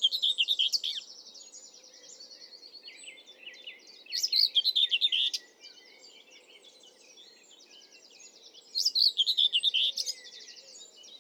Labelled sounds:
Common Whitethroat (Curruca communis)
- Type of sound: song